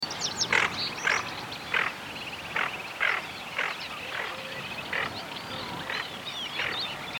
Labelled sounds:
Tufted Duck (Aythya fuligula)
- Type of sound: Pair in flight, call produced by male
- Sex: male
- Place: Makkumer Zuidwaard, Friesland, Netherlands
- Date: 2009-05-09